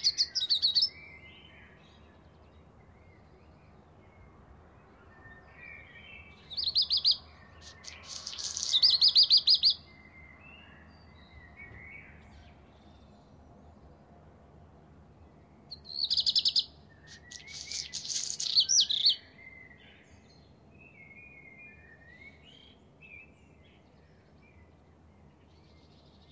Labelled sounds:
Black Redstart (Phoenicurus ochruros)
- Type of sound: song